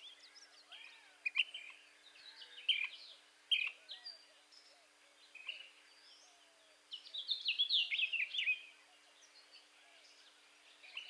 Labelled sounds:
Ash-throated Flycatcher (Myiarchus cinerascens)
- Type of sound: call